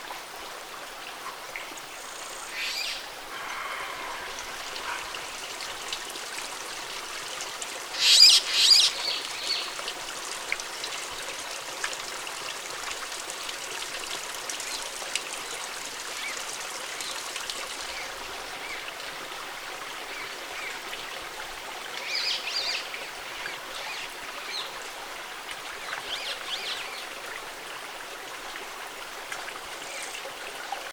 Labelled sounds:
Dwarf Jay (Cyanolyca nanus)
- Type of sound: call